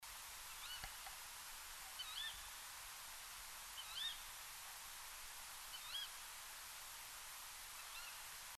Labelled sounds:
Tawny Owl (Strix aluco)
- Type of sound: call
- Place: Haunstetter Wald, Schwaben, Bayern, Germany
- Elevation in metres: 500
- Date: 2017-02-27 19:00
- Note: Calling from point 168, Owl Census 2017. Editing: High-pass filter, cutoff frequency 1kHz, some amplification. Equipment: Olympus WS-822 digital recorder with Audio-technica ATR 6550 shotgun